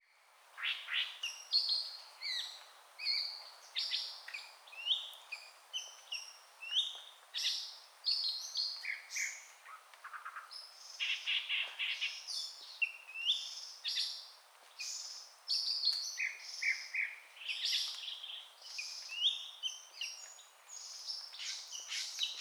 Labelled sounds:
Crow-billed Drongo (Dicrurus annectens)
- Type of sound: song, subsong
- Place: Bokor National Park, road up to top, Kampot Province, Cambodia
- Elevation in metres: 750
- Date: 2023-02-07 09:00